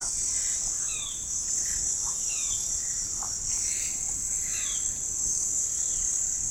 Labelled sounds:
Dusky-chested Flycatcher (Myiozetetes luteiventris)
- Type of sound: call
- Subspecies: luteiventris
- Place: Napo Wildlife Center, Orellana, Ecuador
- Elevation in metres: 300
- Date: 2011-06-16 14:00